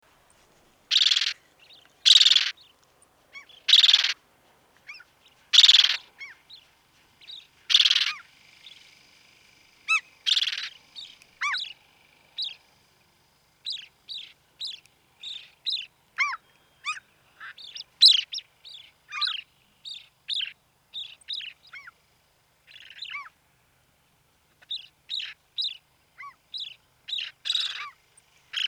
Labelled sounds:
Aleutian Tern (Onychoprion aleuticus)
- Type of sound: call
- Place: Kalsin Bay, Kodiak Island, Alaska, United States
- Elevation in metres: 0
- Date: 2013-06-16 21:15
- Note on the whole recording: calls from a group of eight or so birds mobbing a pair of Mew Gulls that were flying near their colony, located in a grassy area just off a gravel beach